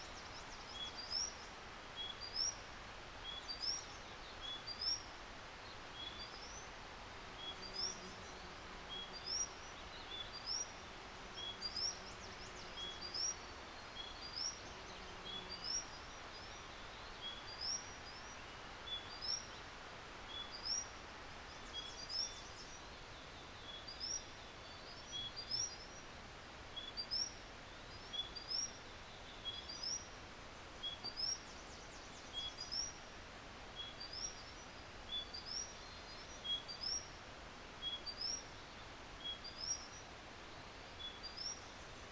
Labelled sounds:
Large-billed Leaf Warbler (Phylloscopus magnirostris)
- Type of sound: call